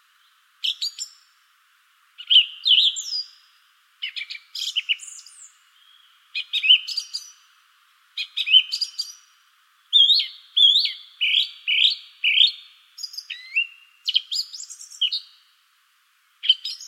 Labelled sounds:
Song Thrush (Turdus philomelos)
- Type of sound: song